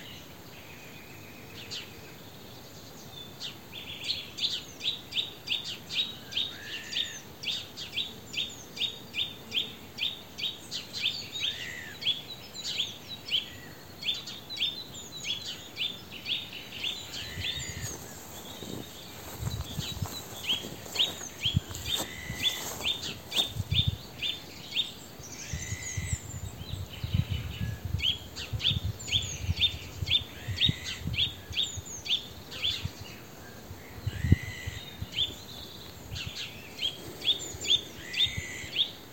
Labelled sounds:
Common Chaffinch (Fringilla coelebs)